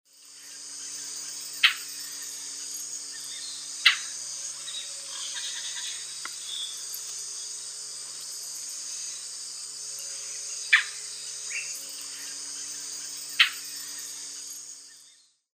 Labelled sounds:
Chestnut-crowned Foliage-gleaner (Automolus rufipileatus)
- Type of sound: call
- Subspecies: consobrinus
- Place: Sucumbíos: 'Sacha Lodge', n bank Río Napo, Ecuador
- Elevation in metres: 220